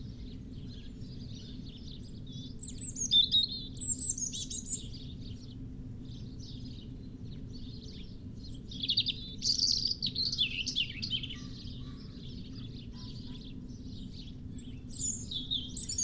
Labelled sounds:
European Robin (Erithacus rubecula)
- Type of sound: song
- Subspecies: melophilus
- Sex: male
- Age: adult
- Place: Ryedale District (near Helperthorpe), North Yorkshire, England, United Kingdom
- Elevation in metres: 80
- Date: 2024-01-28 07:36